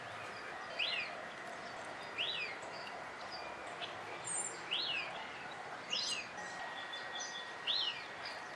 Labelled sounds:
Long-tailed Tyrant (Colonia colonus)
- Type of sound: call
- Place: Caldas Novas-Goiás: Pousada Jardim das Primaveras, Brazil
- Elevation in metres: 700
- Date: 2022-08-26 11:11